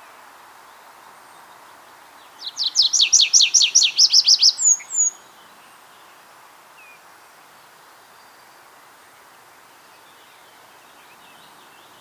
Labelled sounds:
Tree Pipit (Anthus trivialis)
- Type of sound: song